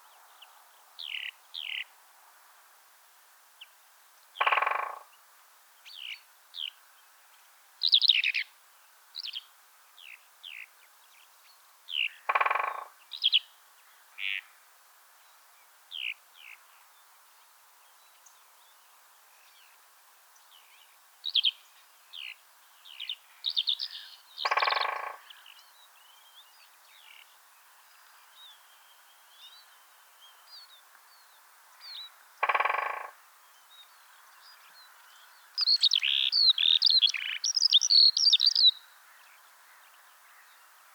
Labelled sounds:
Eurasian Skylark (Alauda arvensis)